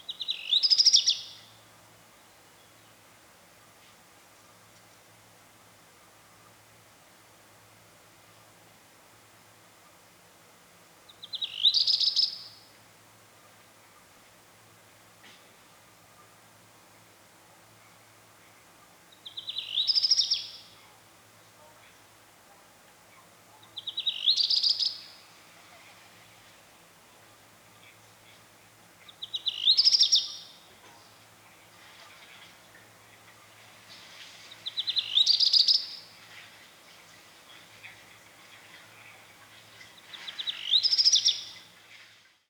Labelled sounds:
Black Redstart (Phoenicurus ochruros)
- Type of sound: song